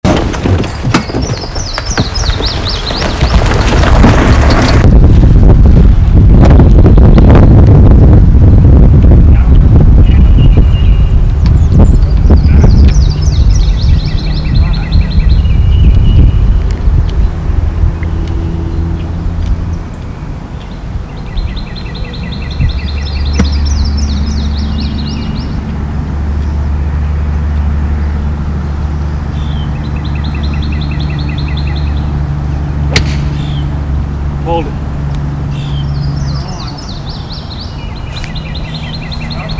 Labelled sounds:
Yellow-throated Warbler (Setophaga dominica)
- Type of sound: song
- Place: Appalachian Cove, Travelers Rest, Greenville County, South Carolina, United States
- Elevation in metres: 550
- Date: 2018-04-18 11:30
- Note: Open parkland, mature hardwoods, stream. 3 part song composed of repeated elements. Any help would be appreciated